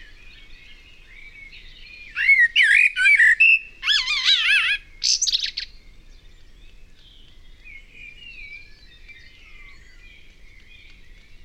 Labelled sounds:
Common Blackbird (Turdus merula)
- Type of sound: song